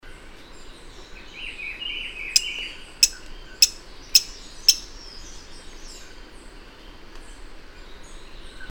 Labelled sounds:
Brown-breasted Bamboo Tyrant (Hemitriccus obsoletus)
- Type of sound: song
- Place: Serra da Bocaina. Casa da Bocaina, Brazil
- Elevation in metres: 1100
- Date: 2005-01-24 08:21